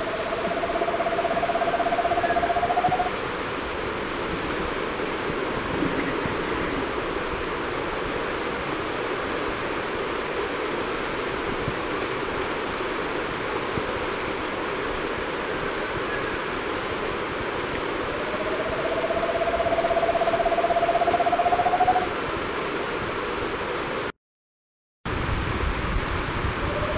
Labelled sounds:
Giant Antpitta (Grallaria gigantea)
- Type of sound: song